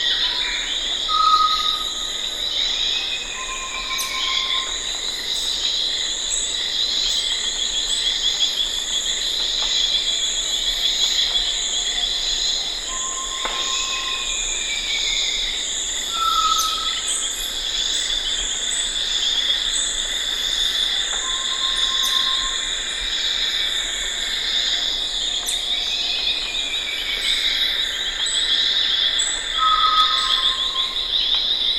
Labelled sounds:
Grey Tinamou (Tinamus tao)
- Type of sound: call
- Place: Palmichal area, Carabobo, Venezuela
- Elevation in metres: 600
- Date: 1995-06-04 06:15
- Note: ID certainty 100%. (Archiv. tape 18 side A track 42 seq. B)